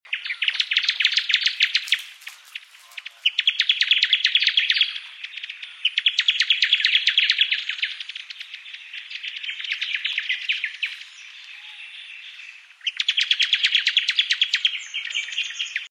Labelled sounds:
Common Newtonia (Newtonia brunneicauda)
- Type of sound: call
- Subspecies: brunneicauda
- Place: Ifaty (Mossa park), ca 26 km N of Toliara, Toliara Prov., Madagascar
- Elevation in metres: 20
- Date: 2010-11-05 15:20